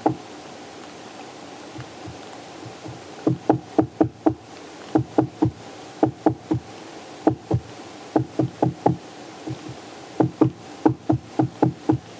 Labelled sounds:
Black Woodpecker (Dryocopus martius)
- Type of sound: drumming